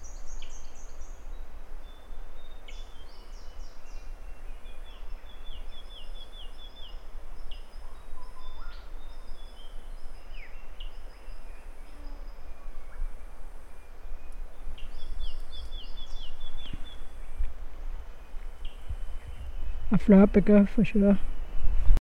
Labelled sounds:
Mistletoebird (Dicaeum hirundinaceum)
- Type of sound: song